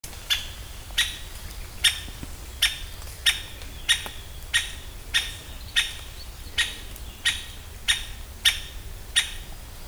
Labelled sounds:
White-backed Woodpecker (Dendrocopos leucotos)
- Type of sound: call
- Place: Gornyy Khutor, Chernigovskiy rayon, Primorskiy kray, Russian Federation
- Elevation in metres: 180
- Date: 2015-05-18 17:30